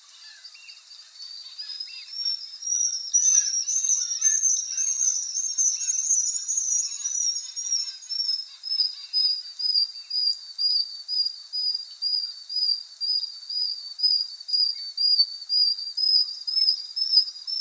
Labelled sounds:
Black Guillemot (Cepphus grylle)
- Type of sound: call, song
- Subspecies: grylle
- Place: Sommarøy, Tromsø, Troms og Finnmark, Norway
- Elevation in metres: 7
- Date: 2021-05-16 08:30
- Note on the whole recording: MIXPRE3 II TELINGA MK2